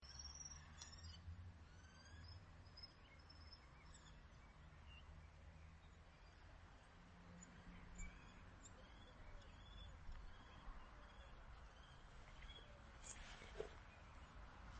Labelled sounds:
Common Kestrel (Falco tinnunculus)
- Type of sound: alarm call, call, duet, flight call
- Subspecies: tinnunculus
- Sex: female, male
- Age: adult
- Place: Gmina Kęty (near Kęty), Powiat oświęcimski, Małopolskie, Poland
- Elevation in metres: 280
- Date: 2021-05-01 12:50
- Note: voices made by breeding pair in Corvus monedula colony in abandonned building